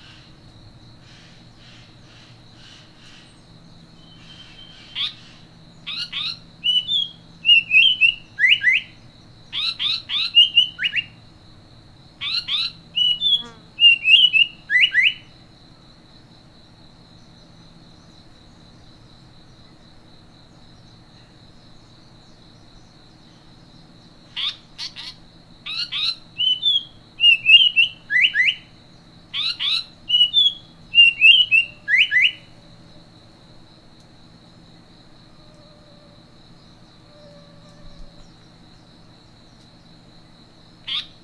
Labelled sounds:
Japanese Paradise Flycatcher (Terpsiphone atrocaudata)
- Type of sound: song